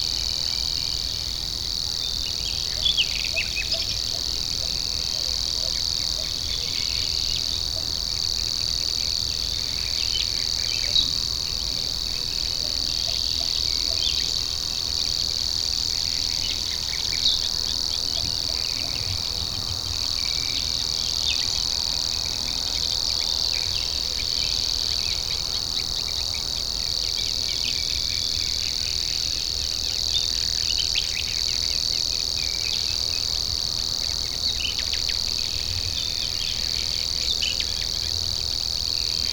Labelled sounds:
Savi's Warbler (Locustella luscinioides)
- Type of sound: song